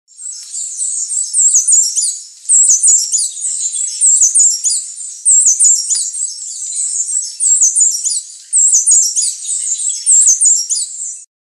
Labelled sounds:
Little Hermit (Phaethornis longuemareus)
- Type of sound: song
- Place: Caño Colorado, Monagas, Venezuela
- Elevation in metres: 0
- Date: 1994-03-31
- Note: ID certainty 100%. (Archiv. tape 8 side B track 22 seq. A)